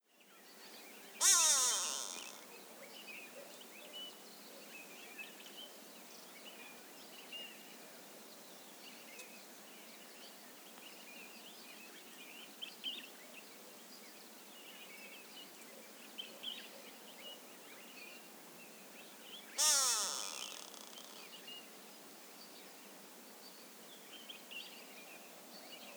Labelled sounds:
Grey Go-away-bird (Crinifer concolor)
- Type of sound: call
- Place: Khorixas, Kunene Region, Namibia
- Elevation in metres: 950
- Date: 2023-08-21 07:44